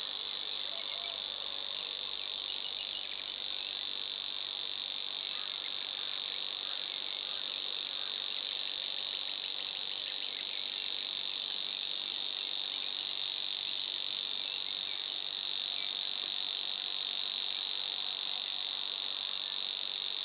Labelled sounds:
Savi's Warbler (Locustella luscinioides)